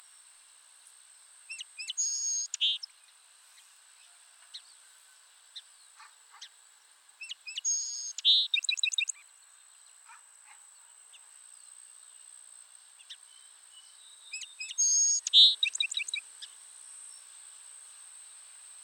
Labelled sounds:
Song Sparrow (Melospiza melodia)
- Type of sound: song
- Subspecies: mexicana
- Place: Parque Estatal Sierra Morelos, Toluca de Lerdo, Toluca, Estado de México, Mexico
- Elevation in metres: 2700
- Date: 2022-07-12 11:17